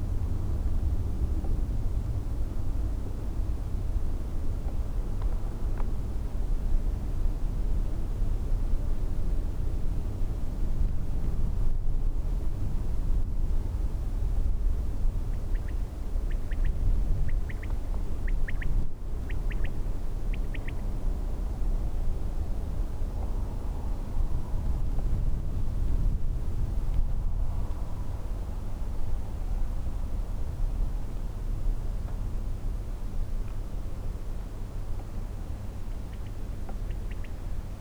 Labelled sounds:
Common Quail (Coturnix coturnix)
- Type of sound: nocturnal flight call